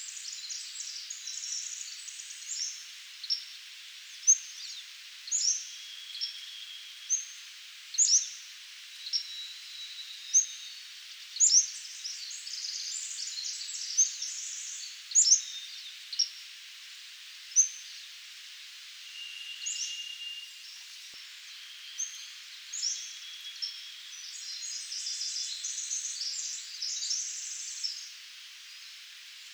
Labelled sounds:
Pacific-slope Flycatcher (Empidonax difficilis)
- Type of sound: song